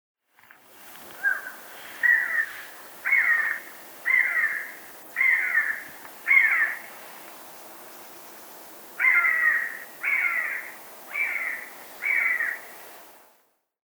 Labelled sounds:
Common Buzzard (Buteo buteo)
- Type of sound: call
- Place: Rotlia Stange, County of Hedmark, Norway
- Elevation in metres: 150
- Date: 2017-03-28 11:15